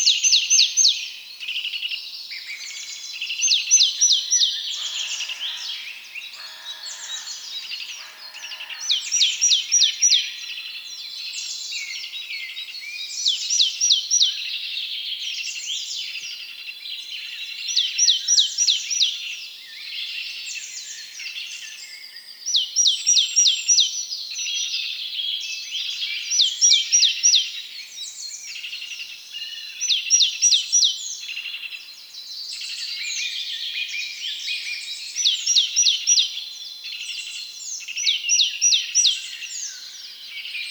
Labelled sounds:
Marsh Tit (Poecile palustris)
- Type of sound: song